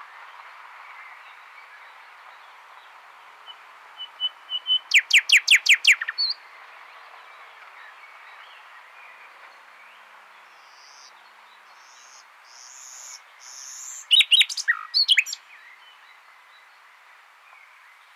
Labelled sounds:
Common Nightingale (Luscinia megarhynchos)
- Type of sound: song